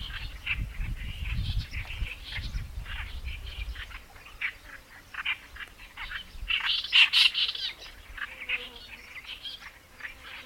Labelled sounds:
Clamorous Reed Warbler (Acrocephalus stentoreus)
- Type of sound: song